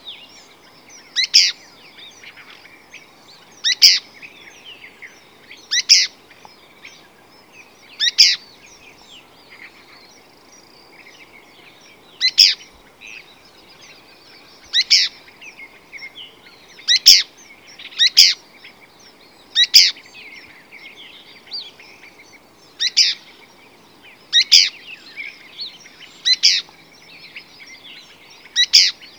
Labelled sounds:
Pale-breasted Spinetail (Synallaxis albescens)